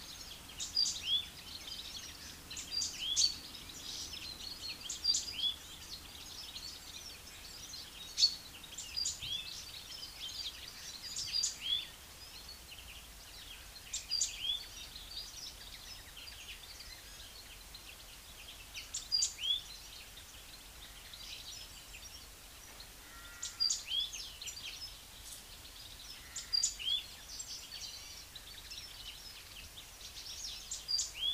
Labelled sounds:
Great Tit (Parus major)
- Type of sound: call